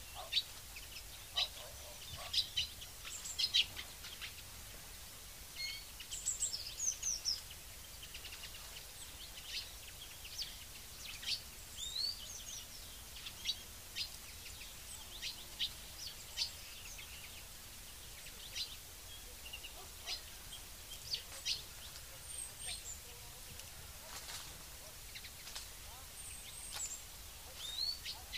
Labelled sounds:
Common Linnet (Linaria cannabina)